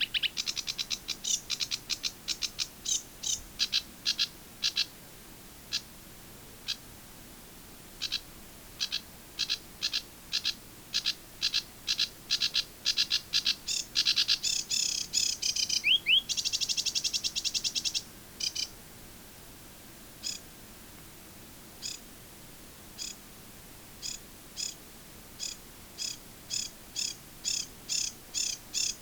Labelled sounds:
Sedge Warbler (Acrocephalus schoenobaenus)
- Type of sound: song